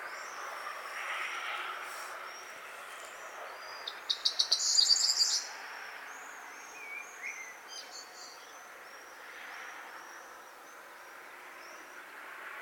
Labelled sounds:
Corn Bunting (Emberiza calandra)
- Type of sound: song